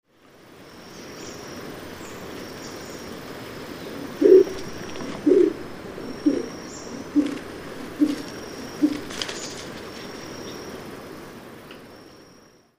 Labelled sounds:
Barking Imperial Pigeon (Ducula latrans)
- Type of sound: song
- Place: FEA Tower Trail, Colo y Suva, Viti Levu, Fiji
- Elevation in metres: 280
- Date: 2012-06-23 13:02
- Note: Natural vocalisation. High courtship. Male bird moving close to partner in a very upright position. Neck inflated bowing down in jerking motions. Female flies off uninterested. All vocal sounds by the male bird.Recording equipment: Telinga pro 7 stereo dat mic, sound devices 702